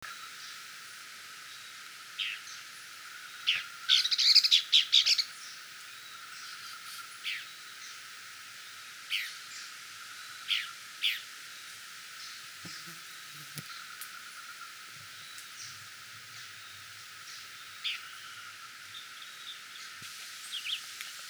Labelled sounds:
Three-striped Flycatcher (Conopias trivirgatus)
- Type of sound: song
- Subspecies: trivirgatus
- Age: adult
- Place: Sucupira - Santa Cruz Cabrália, Bahia, Brazil
- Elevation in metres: 80
- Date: 2020-09-26 06:30
- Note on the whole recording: FCF 02893